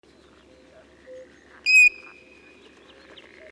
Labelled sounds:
European Golden Plover (Pluvialis apricaria)
- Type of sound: call
- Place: Ķemeru tīrelis, Latvia
- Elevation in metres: 10
- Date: 2007-06-08 05:41